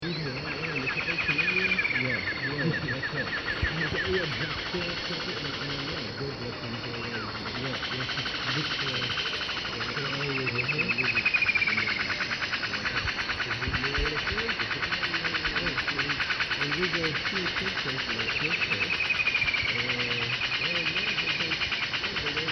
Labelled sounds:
Straight-billed Woodcreeper (Dendroplex picus)
- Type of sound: song
- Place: Flor d'Oro, Noel Kempff Mercado NP, Santa Cruz, Bolivia
- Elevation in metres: 200
- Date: 1994-03-08 5:45
- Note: At dawn. Sounds came from flooded forest on the other side of the river